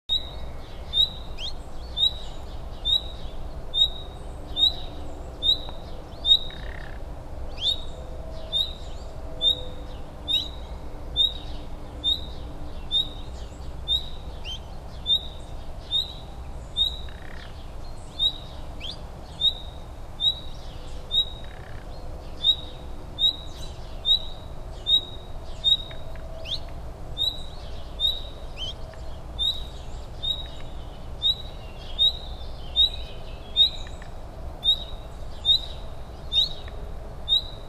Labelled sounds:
Common Nightingale (Luscinia megarhynchos)
- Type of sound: alarm call, call
- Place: Dahme-Spreewald (near Heidesee), Brandenburg, Germany
- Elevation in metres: 30
- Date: 2013-07-20 07:05